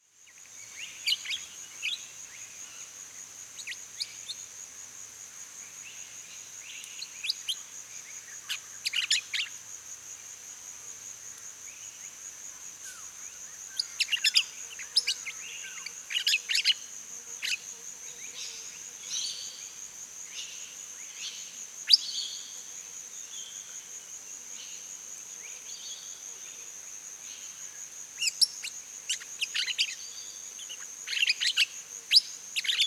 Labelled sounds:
Golden-shouldered Parrot (Psephotellus chrysopterygius)
- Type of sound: song
- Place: Artemis Station, Queensland, Australia
- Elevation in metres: 110
- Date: 2018-08-27 15:30
- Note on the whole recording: Immature bird singing while perched in tree